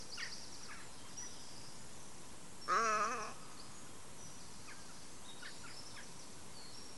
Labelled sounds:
Little Egret (Egretta garzetta)
- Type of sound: call
- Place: Saleen Creek, County Cork, Ireland
- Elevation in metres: 0
- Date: 2022-04-01 18:00